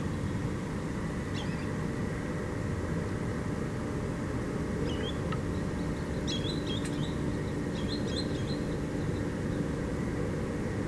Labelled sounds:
Green Sandpiper (Tringa ochropus)
- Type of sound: nocturnal flight call
- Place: Moeskroen, Henegouwen, Waals Gewest, Belgium
- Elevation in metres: 40
- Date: 2020-06-13 01:00